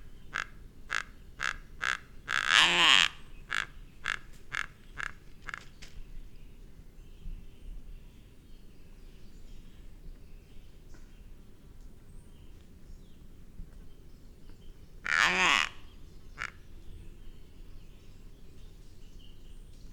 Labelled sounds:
Horned Guan (Oreophasis derbianus)